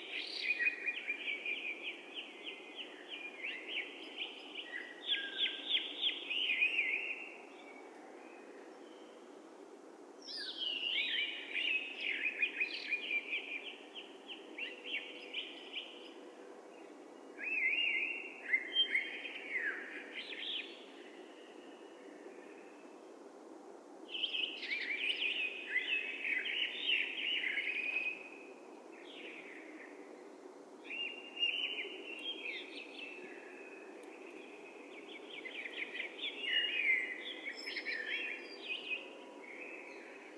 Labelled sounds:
Chinese Blackbird (Turdus mandarinus)
- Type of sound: dawn song